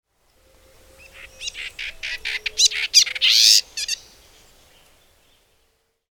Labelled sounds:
House Wren (Troglodytes aedon)
- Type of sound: song
- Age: adult
- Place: Queimados, Rio de Janeiro, Brazil
- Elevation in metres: 60
- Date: 2020-08-23 11:39